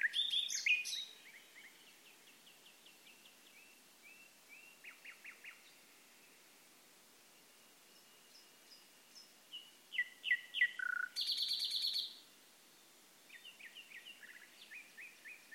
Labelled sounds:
Common Nightingale (Luscinia megarhynchos)
- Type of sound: song